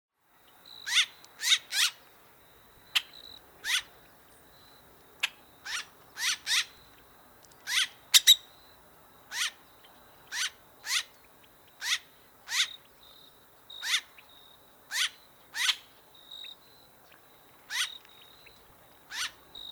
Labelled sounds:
Great-tailed Grackle (Quiscalus mexicanus)
- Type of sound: begging call, call, flight call
- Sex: female, uncertain
- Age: adult, juvenile
- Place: Otay Lakes, San Diego Co., California, United States
- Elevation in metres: 140
- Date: 2020-08-14 06:52
- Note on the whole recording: mostly a begging juvenile perched on a branch with female adult, the female adult flew away during the recording